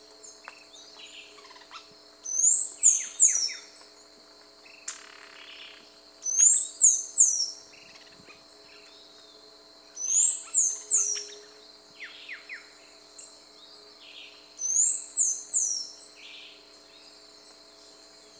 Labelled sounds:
Half-collared Sparrow (Arremon semitorquatus)
- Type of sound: song